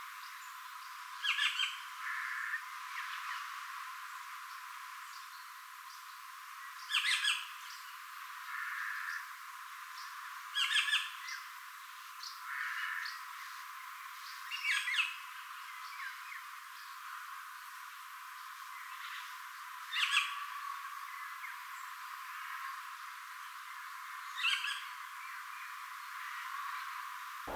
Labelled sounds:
Eurasian Golden Oriole (Oriolus oriolus)